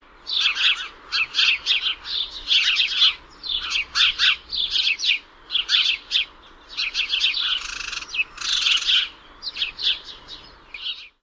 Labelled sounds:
Italian Sparrow (Passer italiae)
- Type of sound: alarm call
- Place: Lucciana, Haute-Corse, Corse, France
- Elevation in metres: 0
- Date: 2011-04-04 07:00